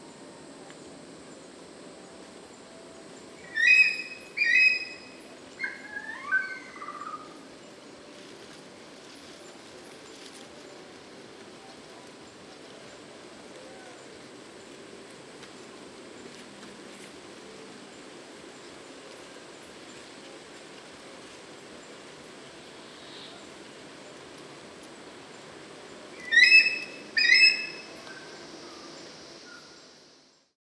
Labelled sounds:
Dusky Megapode (Megapodius freycinet)
- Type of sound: song